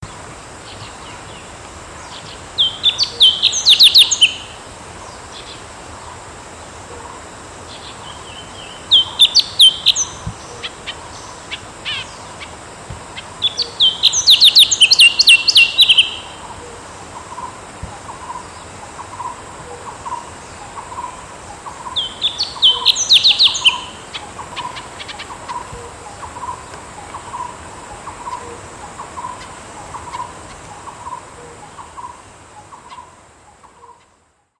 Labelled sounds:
Orange-bellied Leafbird (Chloropsis hardwickii)
- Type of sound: song
- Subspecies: malayana
- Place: Bentong (near Genting Highlands), Pahang, Malaysia
- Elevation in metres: 1300
- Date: 2018-07-28 11:30